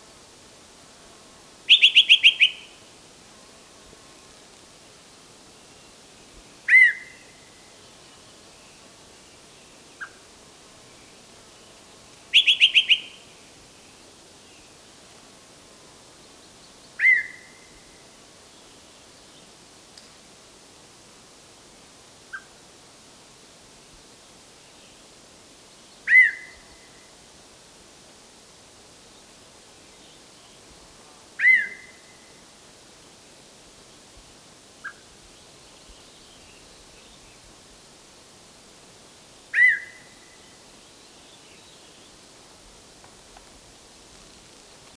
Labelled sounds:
Yellow-breasted Chat (Icteria virens)